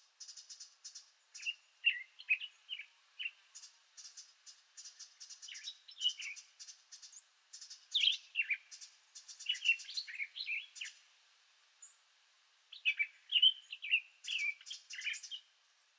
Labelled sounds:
Townsend's Solitaire (Myadestes townsendi)